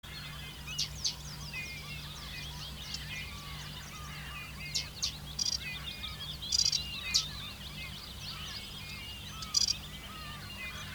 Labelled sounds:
Pechora Pipit (Anthus gustavi)
- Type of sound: flight call
- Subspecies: gustavi
- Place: Zapolyarnyy rayon, Nenetskiy, Russian Federation
- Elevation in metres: 0
- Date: 2017-06-22 23:30